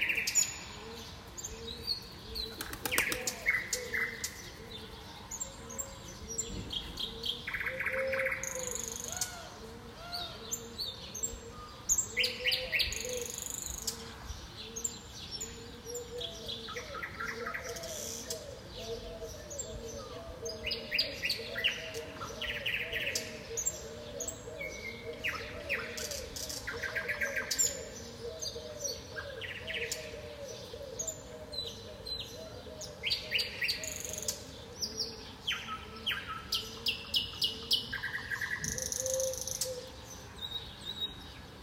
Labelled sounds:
Thrush Nightingale (Luscinia luscinia)
- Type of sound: song